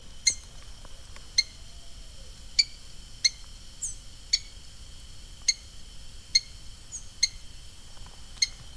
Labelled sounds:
Rufous-collared Sparrow (Zonotrichia capensis)
- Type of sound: call
- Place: Serra da Canastra, Minas Gerais, Brazil
- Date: 2004-08-01 07:15
- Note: ID certainty 100%. (Archiv. tape 328 side B track 40 seq. A)